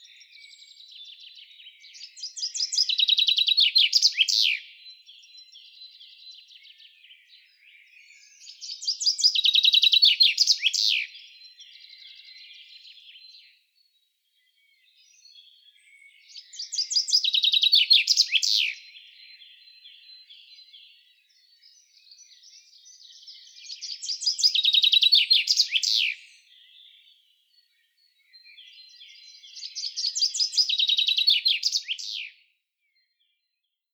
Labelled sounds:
Common Chaffinch (Fringilla coelebs)
- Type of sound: song